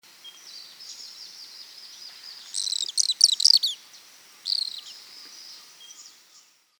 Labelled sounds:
Grey-rumped Swift (Chaetura cinereiventris)
- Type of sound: song
- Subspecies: cinereiventris
- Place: Boa Nova, BA - wet forest, Brazil
- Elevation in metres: 825
- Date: 2002-07-24 09:33
- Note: Humid forest. About 6 birds